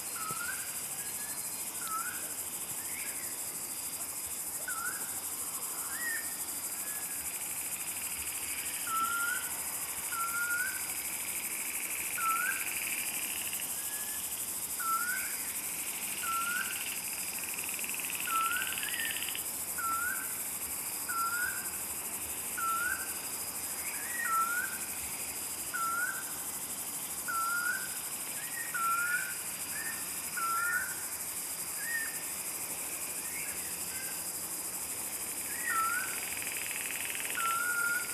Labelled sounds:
Short-tailed Nighthawk (Lurocalis semitorquatus)
- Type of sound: song